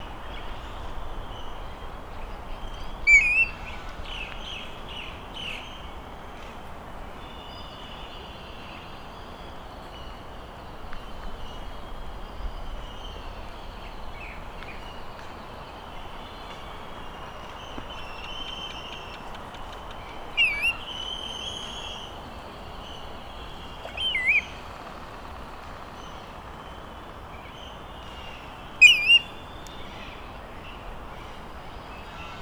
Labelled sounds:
Bristle-thighed Curlew (Numenius tahitiensis)
- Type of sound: call, flight call
- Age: adult
- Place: Brackish Seep, Sand Island, Midway Atoll, United States
- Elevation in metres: 10
- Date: 2022-06-12 06:00